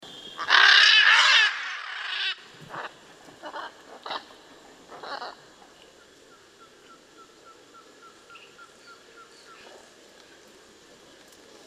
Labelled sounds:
Blue-and-yellow Macaw (Ara ararauna)
- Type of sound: call
- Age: adult
- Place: Laney Rickman Nature Reserve, Beni Department, Bolivia
- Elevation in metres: 150
- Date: 2021-11-09 08:33
- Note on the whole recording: loud calls to quiet conversational ones, with some gain adjustments required; especially nice after 1:02 to 1:26; two pair perched in trees